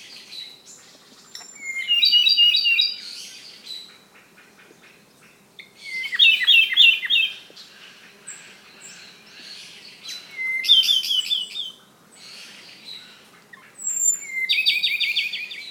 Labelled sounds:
Ryukyu Robin (Larvivora komadori)
- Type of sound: song